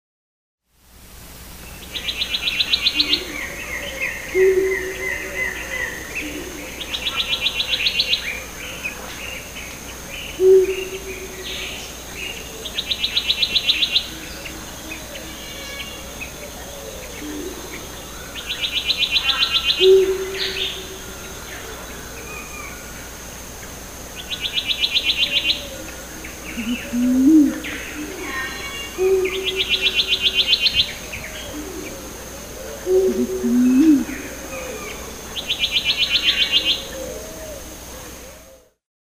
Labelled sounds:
Frilled Monarch (Arses telescopthalmus)
- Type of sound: song
- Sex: male
- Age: adult
- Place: Brown River, Kairuku-Hiri, Central Province, Papua New Guinea
- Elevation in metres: 20
- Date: 1993-09-26 07:30
- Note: Ivory-billed Coucal is doing the single hoots while Pinon Imperial Pigeon calls twice towards the end of the cut